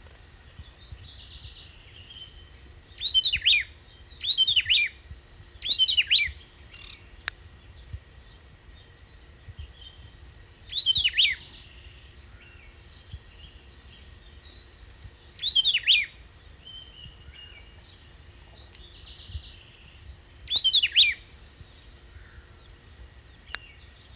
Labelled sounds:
Rufous-breasted Wren (Pheugopedius rutilus)